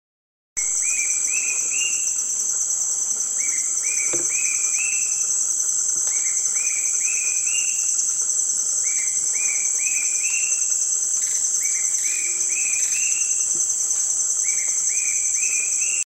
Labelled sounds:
Bright-rumped Attila (Attila spadiceus)
- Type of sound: song
- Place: Provincia de Morona Santiago, Ecuador
- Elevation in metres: 1200
- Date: 2013-06-08 10:00